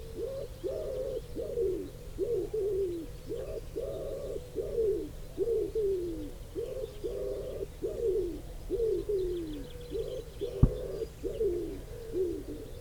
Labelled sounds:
Common Wood Pigeon (Columba palumbus)